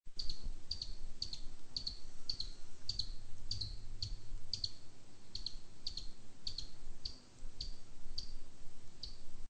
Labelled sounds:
White-throated Treerunner (Pygarrhichas albogularis)
- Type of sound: song
- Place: Reserva Nacional Altos de Lircay, VII Region., Chile
- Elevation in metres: 1500
- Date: 2003-01-15 00:02